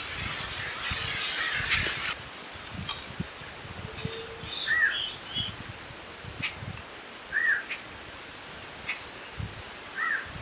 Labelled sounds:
Black-crowned Tityra (Tityra inquisitor)
- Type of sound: song